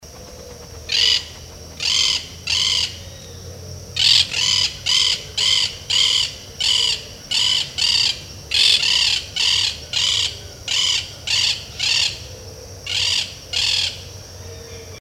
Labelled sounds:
Monk Parakeet (Myiopsitta monachus)
- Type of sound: call
- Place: Córdoba: Embalse, Argentina
- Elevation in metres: 537
- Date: 2015-02-02 08:30
- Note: Calls from flock in nesting trees. Park with exotic trees (eucalyptus, conifers)